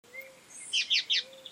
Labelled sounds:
Fuscous Flycatcher (Cnemotriccus fuscatus)
- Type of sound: song
- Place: Santa Rita do Novo Destino, Goiás, Chácara Jayrson, Brazil
- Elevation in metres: 500
- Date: 2017-12-27 10:21